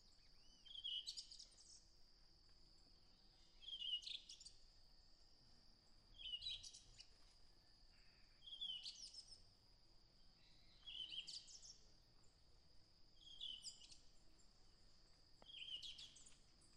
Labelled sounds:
Glossy-black Thrush (Turdus serranus)
- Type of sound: song